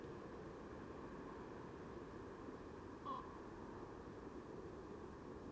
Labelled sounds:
Eurasian Bittern (Botaurus stellaris)
- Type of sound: nocturnal flight call
- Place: Leno, Provincia di Brescia, Lombardia, Italy
- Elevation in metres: 70
- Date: 2022-12-28 23:00